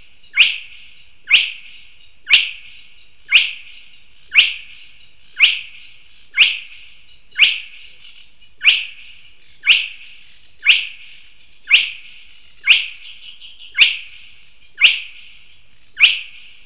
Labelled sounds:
Spotted Crake (Porzana porzana)
- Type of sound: song